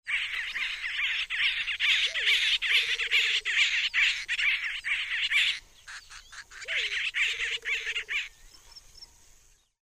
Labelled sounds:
Black-lored Babbler (Turdoides sharpei)
- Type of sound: song
- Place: Queen Elizabeth National Park, Uganda
- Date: 2022-06-23 08:00